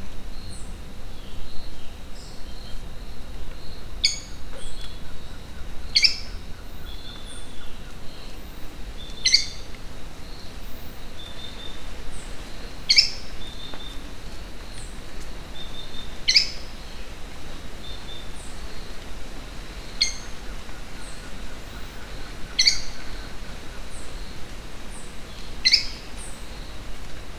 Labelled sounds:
White-bellied Tody-Tyrant (Hemitriccus griseipectus)
- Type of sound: song